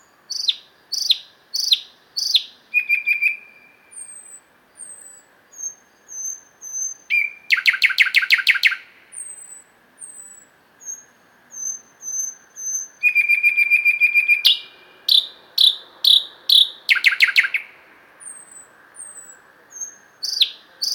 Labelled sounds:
Thrush Nightingale (Luscinia luscinia)
- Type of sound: song